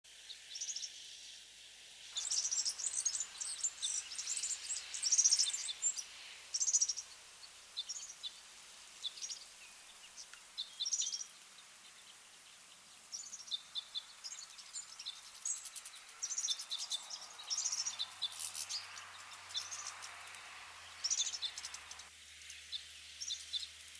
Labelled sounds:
European Serin (Serinus serinus)
- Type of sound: call
- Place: refugio de la serpiente, estepa, Sevilla, Andalucía, Spain
- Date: 2015-12-21